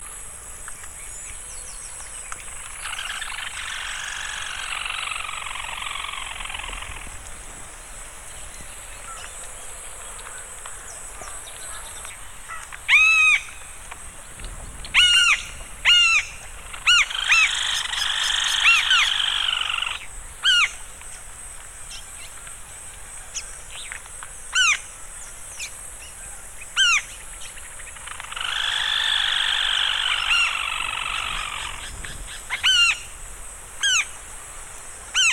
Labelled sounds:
Rusty-flanked Crake (Laterallus levraudi)
- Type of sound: song
- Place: Tacarigua dam, Falcon, Venezuela
- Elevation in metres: 0
- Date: 1996-06-22 17:15
- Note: ID certainty 100%. (Archiv. tape 20 side A track 41 seq. B)